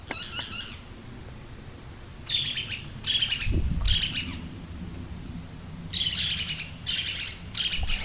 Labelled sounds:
Boat-billed Flycatcher (Megarynchus pitangua)
- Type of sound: call, song
- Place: Nova Veneza, Santa Catarina, Brazil
- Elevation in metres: 30
- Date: 2014-03-23 13:30